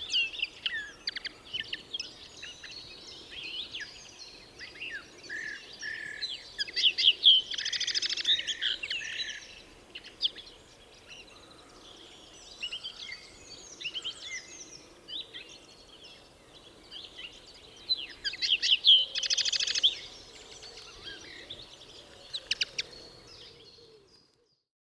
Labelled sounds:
Common Linnet (Linaria cannabina)